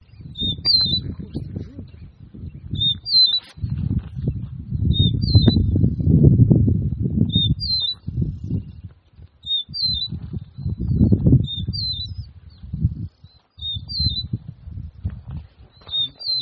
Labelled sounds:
Rufous-naped Lark (Mirafra africana)
- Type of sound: song
- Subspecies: athi
- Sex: male
- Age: adult
- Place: Arusha National Park, Arusha, Tanzania
- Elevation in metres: 1600
- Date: 2023-11-19 15:35
- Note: on top of a bush